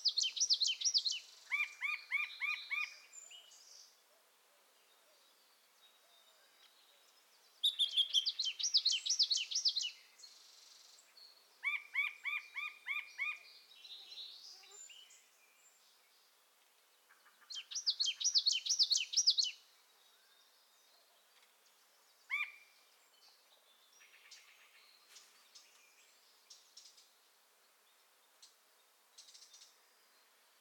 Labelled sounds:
Common Yellowthroat (Geothlypis trichas)
- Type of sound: song